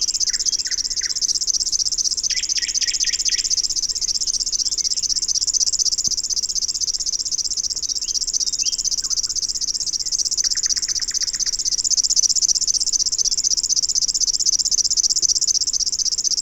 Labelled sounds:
River Warbler (Locustella fluviatilis)
- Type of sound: song